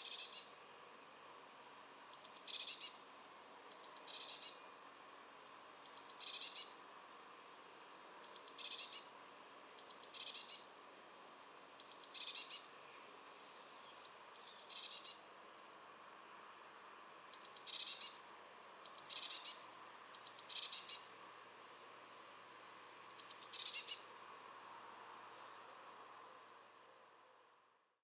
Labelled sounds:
Eurasian Blue Tit (Cyanistes caeruleus)